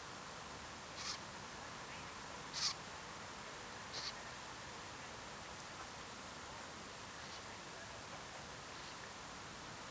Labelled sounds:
Common Snipe (Gallinago gallinago)
- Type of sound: flight call, nocturnal flight call
- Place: Gif-sur-Yvette, Essonne, Île-de-France, France
- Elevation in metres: 60
- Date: 2020-11-29 17:30